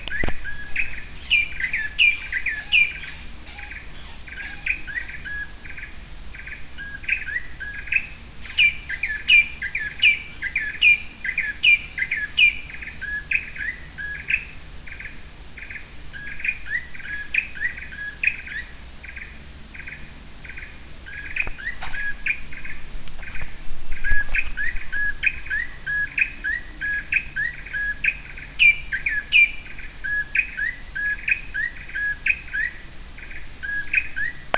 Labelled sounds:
Rufous-tailed Tailorbird (Orthotomus sericeus)
- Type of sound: song
- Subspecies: sericeus
- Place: Klias Forest Reserve, Sabah, Borneo, Malaysia
- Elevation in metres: 20
- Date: 2019-05-10 07:00